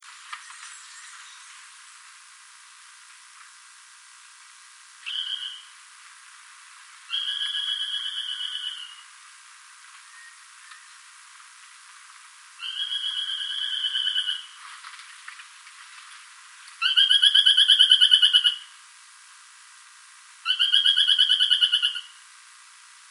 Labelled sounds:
Narino Tapaculo (Scytalopus vicinior)
- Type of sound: call, song
- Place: Reserva Natural Cerro El Ingles, Valle del Cauca, Colombia
- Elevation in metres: 2200
- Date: 2011-03-15 07:30
- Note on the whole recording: Ref: Tape OHM70B. Distance to Mic: 20m. Natural vocalization, three birds in entangled understory close to trail. Low Montane Forest